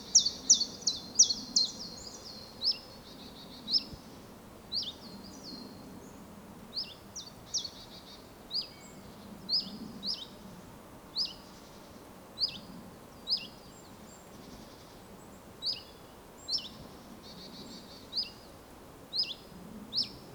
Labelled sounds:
Common Chiffchaff (Phylloscopus collybita)